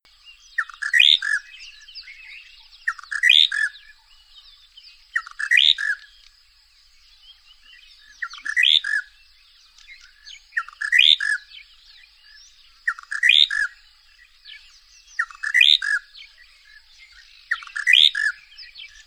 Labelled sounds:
Monotonous Lark (Mirafra passerina)
- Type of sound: song
- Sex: male
- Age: adult
- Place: Punda Maria area, Kruger National Park, Limpopo, South Africa
- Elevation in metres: 480
- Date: 2020-02-20 16:30